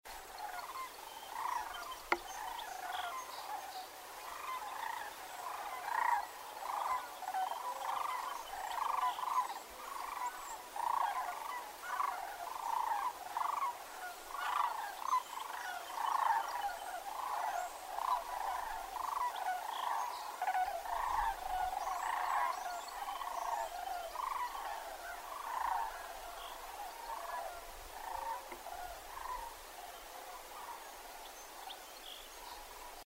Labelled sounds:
Sandhill Crane (Antigone canadensis)
- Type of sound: call
- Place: Cecilia Crane Spot, Hardin County, Kentucky, United States
- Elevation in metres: 220
- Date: 2015-02-11